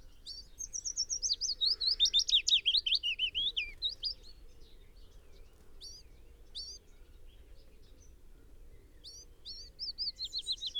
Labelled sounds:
Willow Warbler (Phylloscopus trochilus)